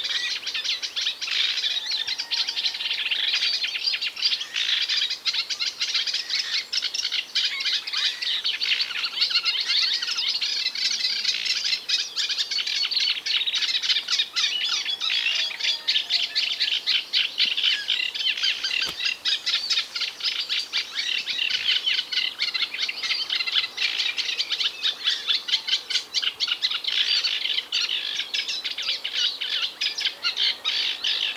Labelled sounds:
Eurasian Reed Warbler (Acrocephalus scirpaceus)
- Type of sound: song